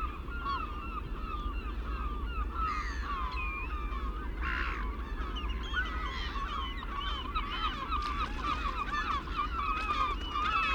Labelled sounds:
Black-headed Gull (Chroicocephalus ridibundus)